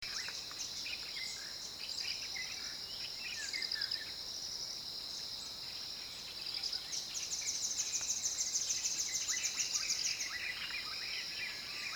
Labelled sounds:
Velvet-fronted Nuthatch (Sitta frontalis)
- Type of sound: song
- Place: Nilgala, Uva Province, Sri Lanka
- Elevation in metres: 180
- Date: 2013-10-19 07:00